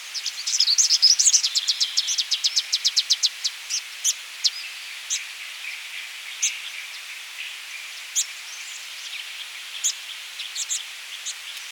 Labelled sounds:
Northern Double-collared Sunbird (Cinnyris reichenowi)
- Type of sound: song